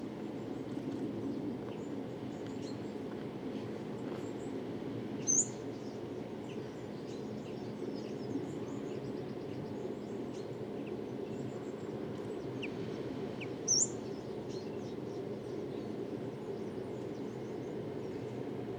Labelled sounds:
Yellow-browed Warbler (Phylloscopus inornatus)
- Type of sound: call
- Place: Armorique Natural Regional Park (near Ouessant), Finistère, Bretagne, France
- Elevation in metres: 30
- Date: 2018-11-01 09:00